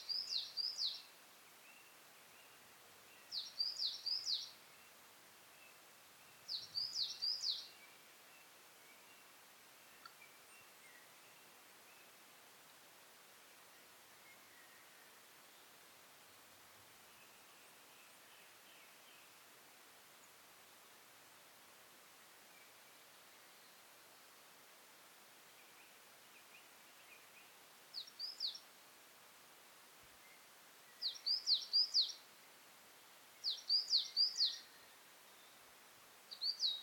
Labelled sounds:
Coal Tit (Periparus ater)
- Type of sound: song